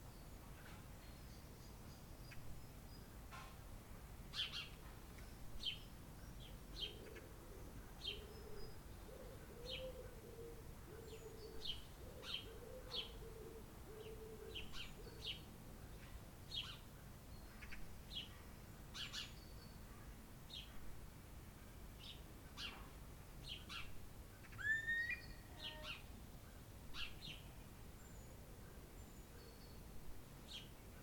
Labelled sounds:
Eurasian Curlew (Numenius arquata)
- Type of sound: flight call